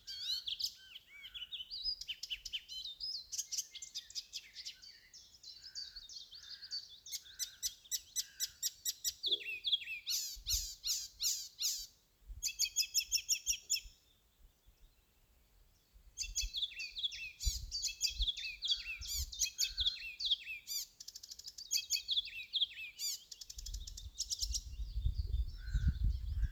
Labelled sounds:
Icterine Warbler (Hippolais icterina)
- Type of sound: song